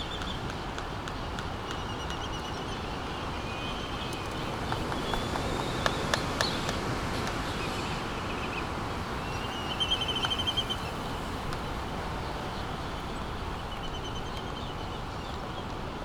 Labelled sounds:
Laysan Albatross (Phoebastria immutabilis)
- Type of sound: display